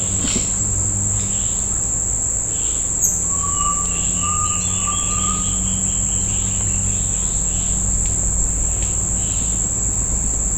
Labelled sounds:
Rufous-headed Woodpecker (Celeus spectabilis)